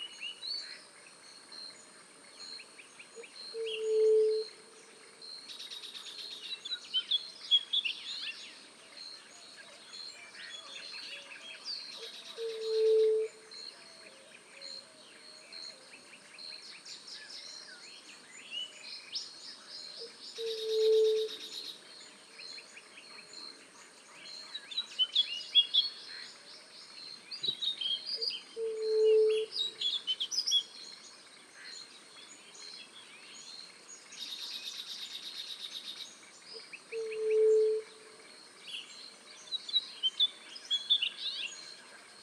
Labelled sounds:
White-tipped Dove (Leptotila verreauxi)
- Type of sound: song